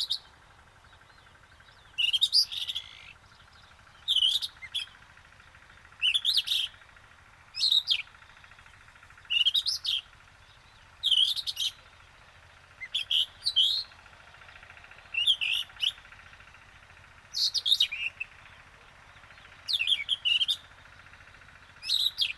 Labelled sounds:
Rufous-tailed Scrub Robin (Cercotrichas galactotes)
- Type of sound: song